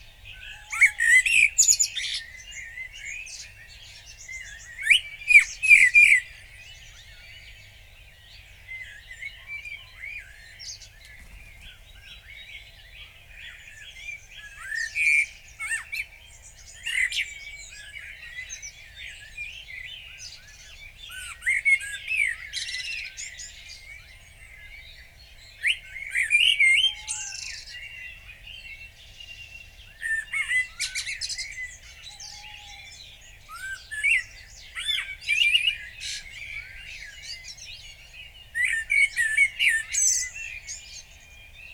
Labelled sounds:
Common Blackbird (Turdus merula)
- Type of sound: song